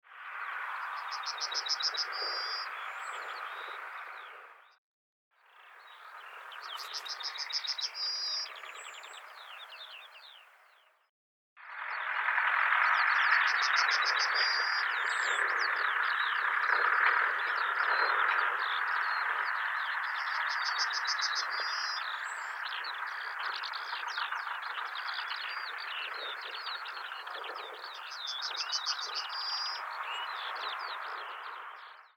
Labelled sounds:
Yellowhammer (Emberiza citrinella)
- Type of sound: song
- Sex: male
- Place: Gmina Radzanów, mławski, mazowieckie, Poland
- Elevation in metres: 120
- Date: 2015-03-23 09:00